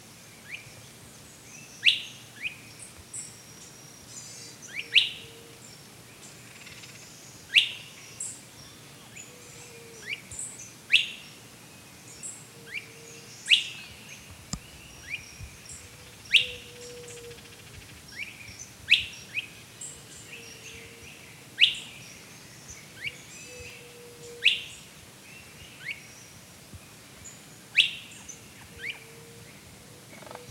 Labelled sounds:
Nutting's Flycatcher (Myiarchus nuttingi)
- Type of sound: call
- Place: Playa de Oro Road, Colima, Mexico
- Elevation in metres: 0
- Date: 2002-03-28 07:30
- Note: ID certainty 90%. (Archiv. tape 143 side A track 30 seq. A)